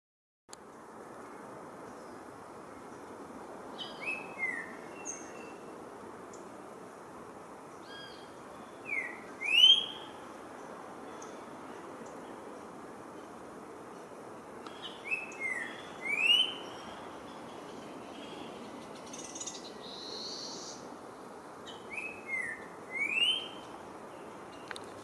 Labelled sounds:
Cinnamon-bellied Saltator (Saltator grandis)
- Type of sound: song
- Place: Yelapa, Cabo Corrientes, Jalisco, Mexico
- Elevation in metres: 20
- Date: 2021-03-23 08:00